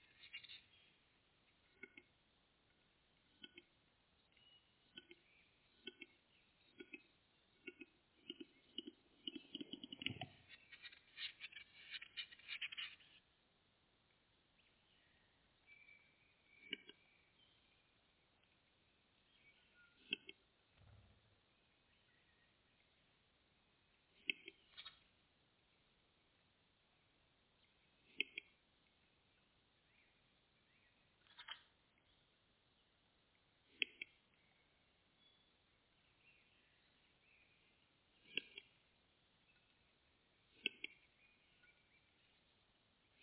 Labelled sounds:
Western Capercaillie (Tetrao urogallus)
- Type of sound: song